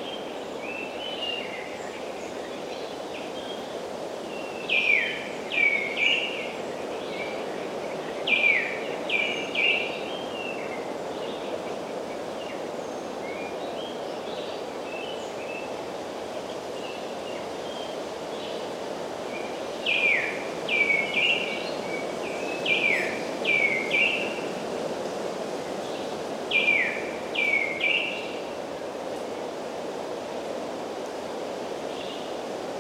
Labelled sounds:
African Emerald Cuckoo (Chrysococcyx cupreus)
- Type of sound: song